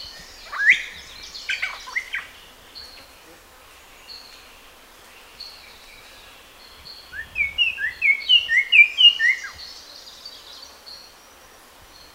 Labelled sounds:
Lesser Vasa Parrot (Coracopsis nigra)
- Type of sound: song